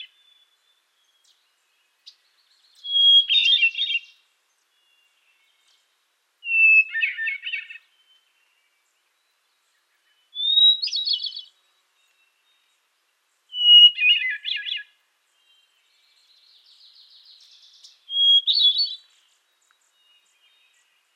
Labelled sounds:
Hermit Thrush (Catharus guttatus)
- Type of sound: song